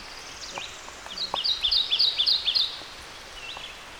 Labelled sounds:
Kentucky Warbler (Geothlypis formosa)
- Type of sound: song
- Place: Shawnee State Forest, Scioto County, Ohio, United States
- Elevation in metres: 180
- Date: 2018-05-05 08:30